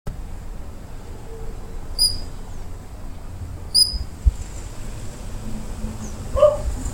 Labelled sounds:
Giant Hummingbird (Patagona gigas)
- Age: adult
- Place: Itchimbia (near Quito), Distrito Metropolitano de Quito, Pichincha, Ecuador
- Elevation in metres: 2800
- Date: 2022-03-10 18:00